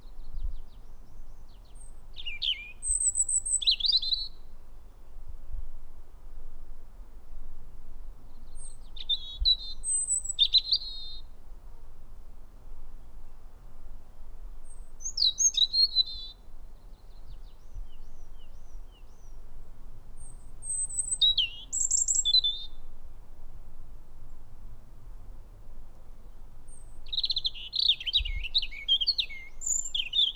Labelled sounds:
European Robin (Erithacus rubecula)
- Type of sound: song